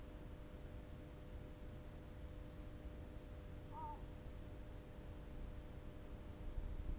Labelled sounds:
Eurasian Bittern (Botaurus stellaris)
- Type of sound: nocturnal flight call
- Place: Kleve (near Weeze), Düsseldorf, Nordrhein-Westfalen, Germany
- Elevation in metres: 30
- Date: 2022-01-12 22:54